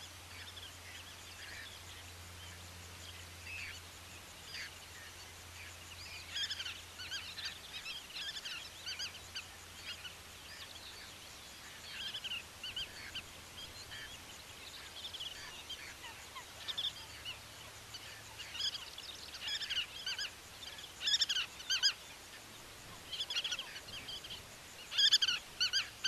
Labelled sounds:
Collared Pratincole (Glareola pratincola)